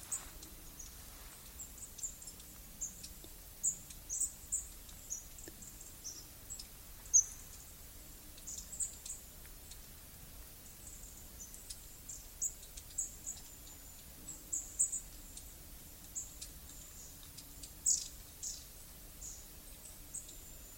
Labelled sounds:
Long-tailed Tit (Aegithalos caudatus)
- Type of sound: flight call